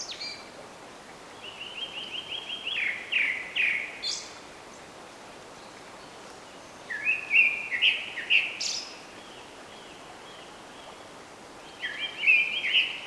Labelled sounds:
Grey-backed Thrush (Turdus hortulorum)